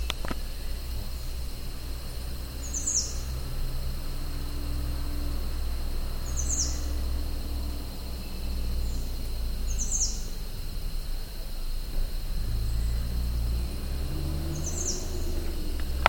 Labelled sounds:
Eyebrowed Jungle Flycatcher (Vauriella gularis)
- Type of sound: call
- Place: Mt Kinabalu Sabah, Malaysia
- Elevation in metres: 1700
- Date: 2016-03-24 11:30